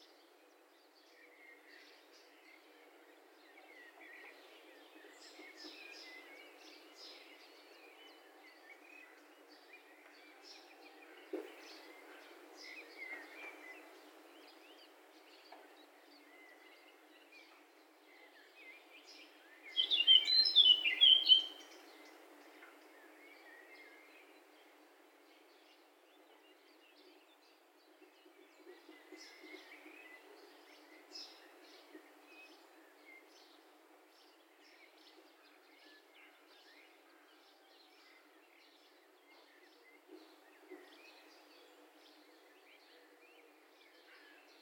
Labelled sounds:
House Sparrow (Passer domesticus)